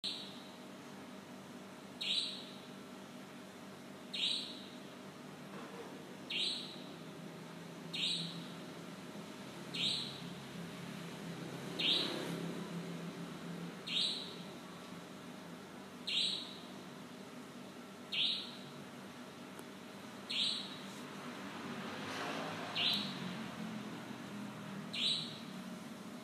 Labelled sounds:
Savanna Nightjar (Caprimulgus affinis)
- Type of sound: song
- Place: Kecamatan Purworejo (near Purworejo), Kabupaten Purworejo, Jawa Tengah, Indonesia
- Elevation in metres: 70
- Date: 2015-09-15 00:00